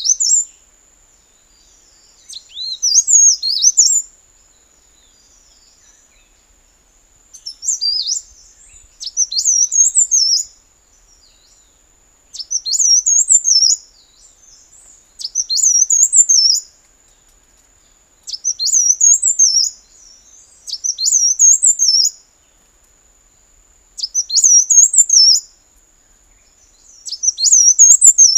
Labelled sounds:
Rote Leaf Warbler (Phylloscopus rotiensis)
- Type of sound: song